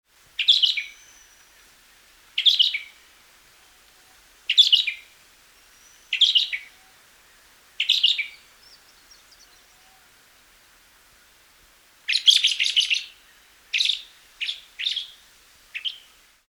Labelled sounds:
Malagasy Bulbul (Hypsipetes madagascariensis)
- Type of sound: song
- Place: Ankarafantsika National Park, Mahajanga Province, Madagascar
- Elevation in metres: 180
- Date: 2019-08-17